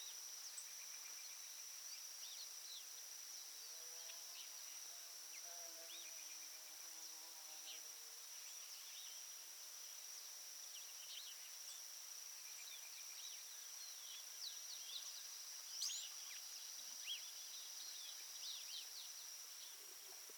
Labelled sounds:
Yellow-bellied Elaenia (Elaenia flavogaster)
- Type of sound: call